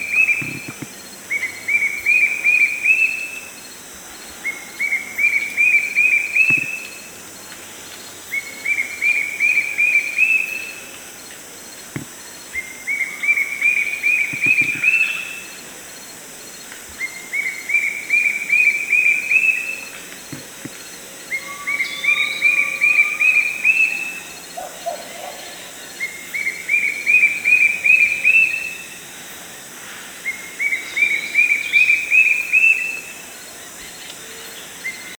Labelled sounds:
Bright-rumped Attila (Attila spadiceus)
- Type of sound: song